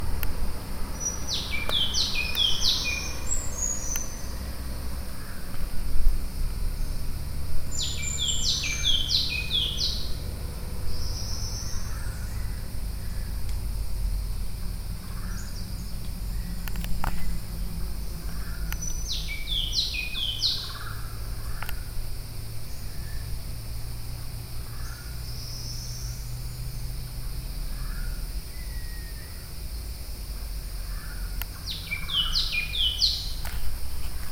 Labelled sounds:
Bornean Whistler (Pachycephala hypoxantha)
- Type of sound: masl approx song
- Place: Mt Kinabalu Nr Park HQ Sabah, Malaysia
- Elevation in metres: 1563
- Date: 2019-04-02 08:30